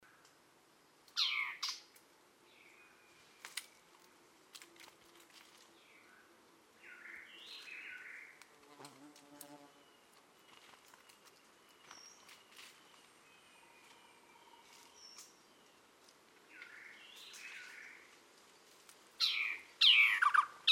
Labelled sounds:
Moustached Wren (Pheugopedius genibarbis)
- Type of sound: song
- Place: Lençois, Bahia. Road to Remanso, Brazil
- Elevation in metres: 480
- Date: 2001-11-22 07:28
- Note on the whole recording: humid forest - pair present, 3-4 m from microphone - a third individual sings in the distance